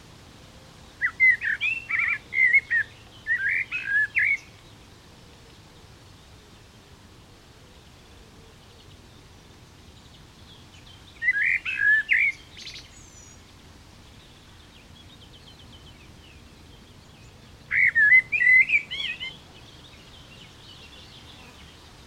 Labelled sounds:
Common Blackbird (Turdus merula)
- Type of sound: song